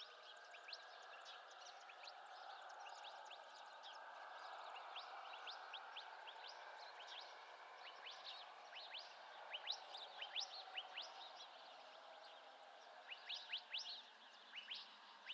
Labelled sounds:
Curve-billed Thrasher (Toxostoma curvirostre)
- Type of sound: call